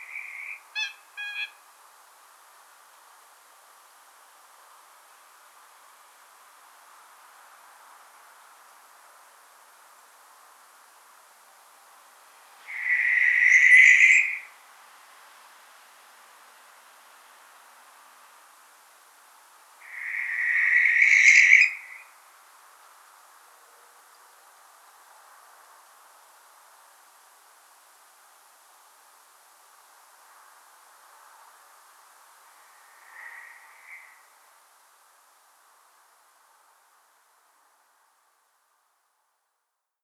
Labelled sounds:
Eurasian Coot (Fulica atra)